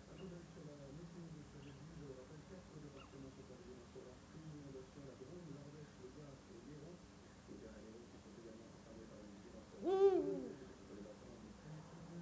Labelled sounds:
Eurasian Eagle-Owl (Bubo bubo)
- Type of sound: song